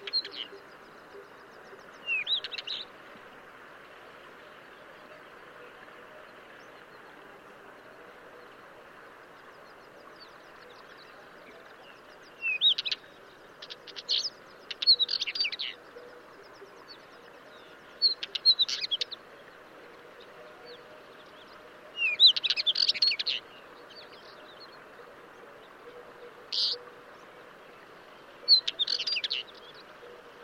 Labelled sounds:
Northern Wheatear (Oenanthe oenanthe)
- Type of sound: song